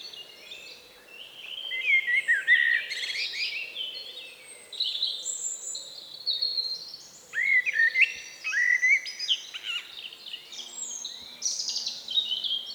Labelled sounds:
Common Blackbird (Turdus merula)
- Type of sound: song